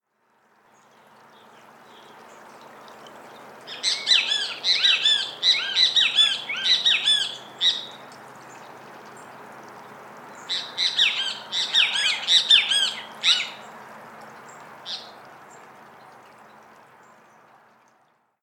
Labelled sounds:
Great Kiskadee (Pitangus sulphuratus)
- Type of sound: call
- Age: adult
- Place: Alamo, Hidalgo County, Texas, United States
- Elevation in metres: 30
- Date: 2019-11-02 08:00